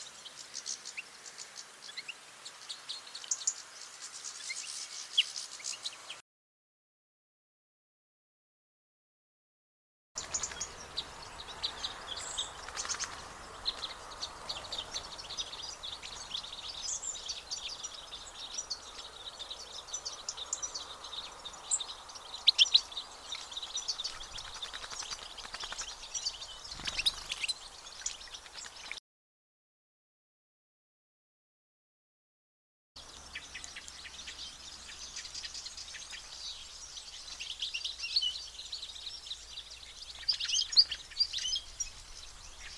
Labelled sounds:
European Goldfinch (Carduelis carduelis)